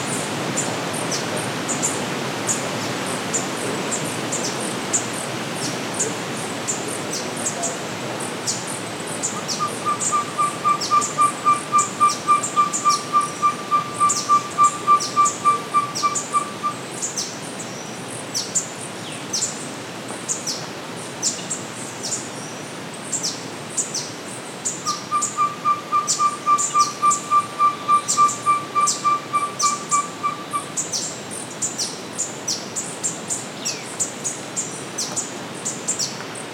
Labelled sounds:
Ferruginous Pygmy Owl (Glaucidium brasilianum)
- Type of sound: song